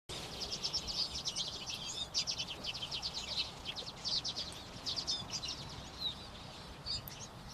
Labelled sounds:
Common Redpoll (Acanthis flammea)
- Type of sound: call
- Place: Dahme-Spreewald (near Bestensee), Brandenburg, Germany
- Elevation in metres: 40
- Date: 2018-01-10 09:15